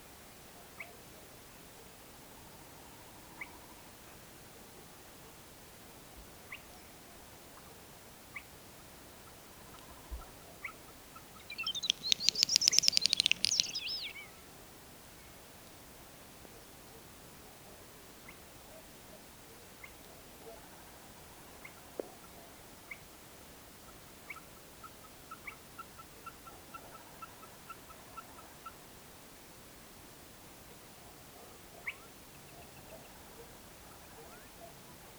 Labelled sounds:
Great Snipe (Gallinago media)
- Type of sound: song